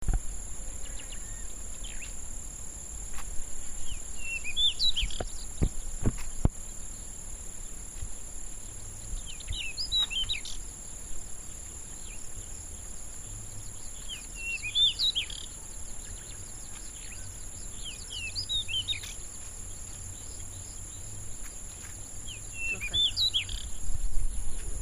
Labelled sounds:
Pied Bush Chat (Saxicola caprata)
- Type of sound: song
- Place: Wakema (near Ka Ka Taik), Myaungmya, Ayeyarwady, Myanmar
- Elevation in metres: 0
- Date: 2023-02-15 16:30